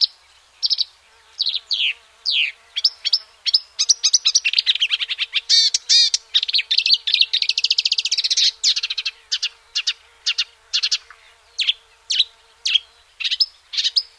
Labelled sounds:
Marsh Warbler (Acrocephalus palustris)
- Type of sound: song